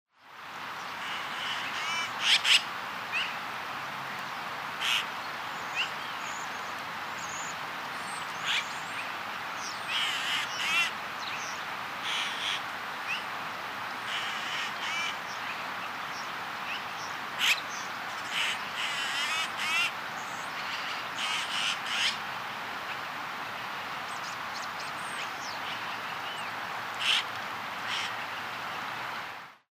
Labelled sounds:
Yellow-billed Magpie (Pica nuttalli)
- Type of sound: call
- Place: Lone Tree Rd (near Hollister), San Benito County, California, United States
- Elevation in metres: 170
- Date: 2017-01-25 07:48